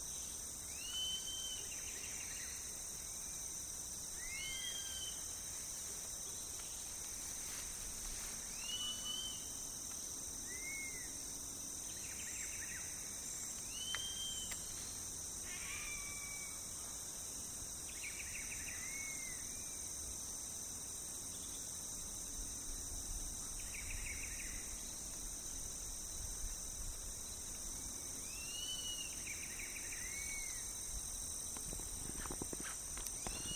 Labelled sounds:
Zone-tailed Hawk (Buteo albonotatus)
- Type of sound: flight call